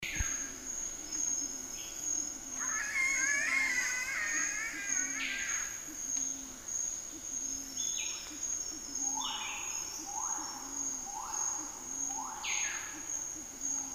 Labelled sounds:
Black-eared Catbird (Ailuroedus melanotis)
- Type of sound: song
- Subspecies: melanotis
- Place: near Kiunga on Boys Town Road, Papua New Guinea
- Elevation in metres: 50
- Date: 2009-07-14 07:00
- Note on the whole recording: Presumably a song